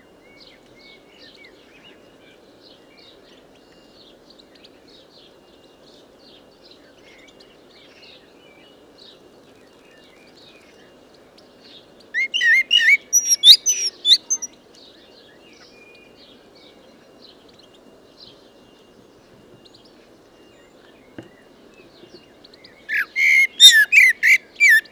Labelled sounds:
Common Blackbird (Turdus merula)
- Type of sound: song